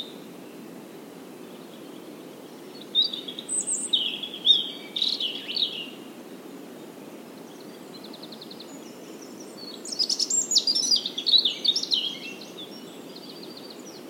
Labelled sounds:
European Robin (Erithacus rubecula)
- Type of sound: song